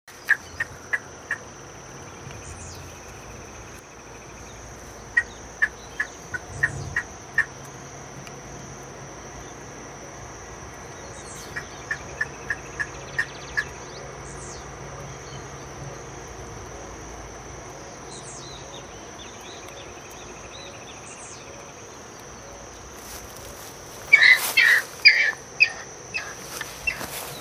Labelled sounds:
Striated Heron (Butorides striata)
- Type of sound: alarm call, flight call
- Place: Setor Samambaia, mata seca, perto da UFG-Agronomia, Goiânia-Goiás, Brazil
- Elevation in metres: 750
- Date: 2018-02-28 09:21